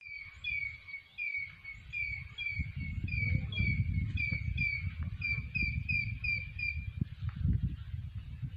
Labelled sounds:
African Grey Hornbill (Lophoceros nasutus)
- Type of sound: call
- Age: adult
- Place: Mandegee farm, oloitoktok, Kenya
- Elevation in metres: 1500
- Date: 2020-02-03 9:05